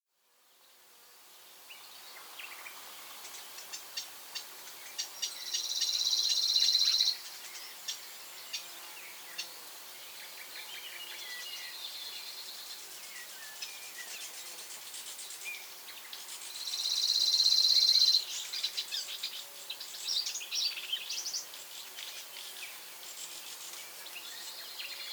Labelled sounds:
Eastern Subalpine Warbler (Curruca cantillans)
- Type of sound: subsong
- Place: Tavolaccio, TE, Italy
- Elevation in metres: 170
- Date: 2017-06-08 19:30
- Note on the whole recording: Singing from inside a bramble, the bird was rather close to the mic, no more than three meters, but the song was very subdued, I was sitting ten meters apart and the song was barely audible